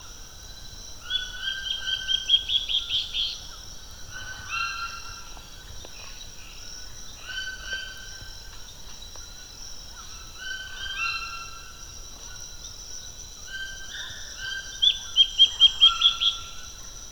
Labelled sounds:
Guianan Warbling Antbird (Hypocnemis cantator)
- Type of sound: song
- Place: Iracema falls, Presidente Figueiredo, Amazonas, Brazil
- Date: 2006-07-17 06:45
- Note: ID certainty 100%. (Archiv. tape 391 side A track 15 seq. A)